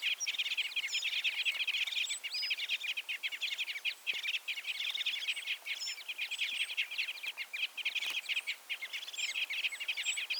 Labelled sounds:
Red Crossbill (Loxia curvirostra)